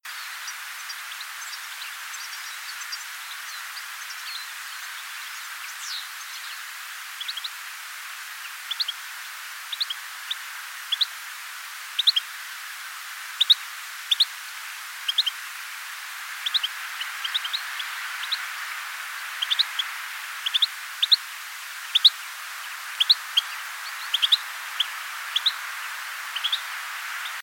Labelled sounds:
European Goldfinch (Carduelis carduelis)
- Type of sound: call
- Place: Gedser, Kroghage, Denmark
- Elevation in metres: 3
- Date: 2017-11-05 07:44